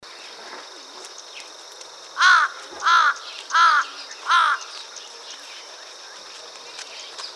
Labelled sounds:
Large-billed Crow (Corvus macrorhynchos)
- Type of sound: call
- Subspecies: tibetosinensis
- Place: Yongkola, Trogon Villa, Bhutan
- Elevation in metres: 1600
- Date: 2019-11-16 07:37